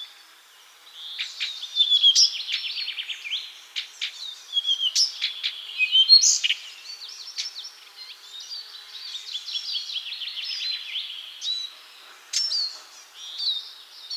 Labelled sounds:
Blyth's Reed Warbler (Acrocephalus dumetorum)
- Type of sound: song